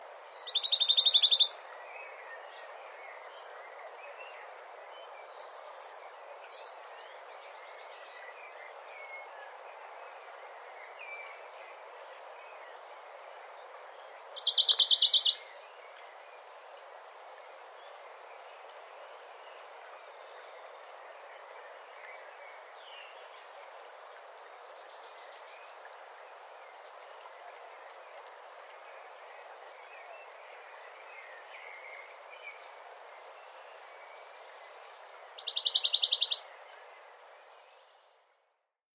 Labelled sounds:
Western Bonelli's Warbler (Phylloscopus bonelli)
- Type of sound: song
- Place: Salgesch, Leuk, Wallis, Switzerland
- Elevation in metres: 850
- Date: 2017-06-03 17:30